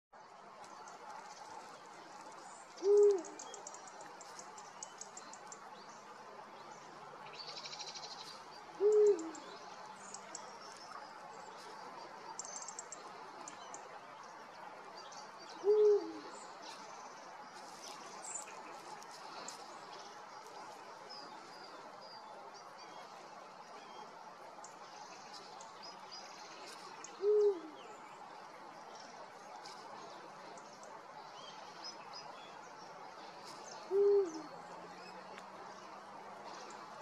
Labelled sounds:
Eurasian Eagle-Owl (Bubo bubo)
- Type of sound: call
- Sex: male
- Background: Common Blackbird (Turdus merula) -European Robin (Erithacus rubecula)
- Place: Varese, Varese, Lombardy, Italy
- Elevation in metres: 380
- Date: 2019-02-16 18:00